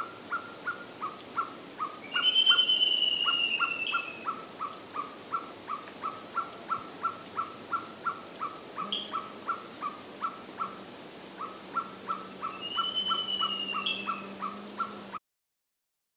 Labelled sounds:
Slaty-crowned Antpitta (Grallaricula nana)